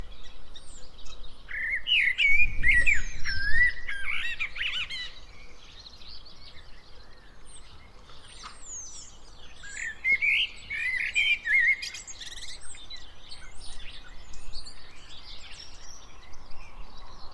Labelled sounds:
Common Blackbird (Turdus merula)
- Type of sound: song
- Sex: male
- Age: adult
- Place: La Chaussée, Vienne, Nouvelle-Aquitaine, France
- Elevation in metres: 90
- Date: 2020-03-15 16:30
- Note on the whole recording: Different bird as XC542701 (about 200 m from this one)